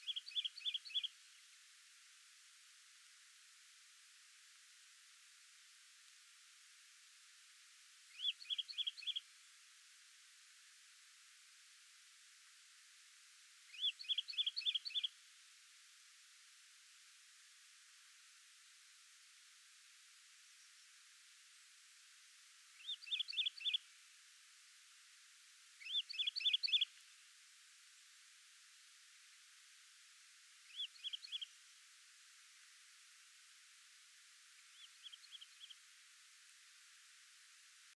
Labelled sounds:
Woodlark (Lullula arborea)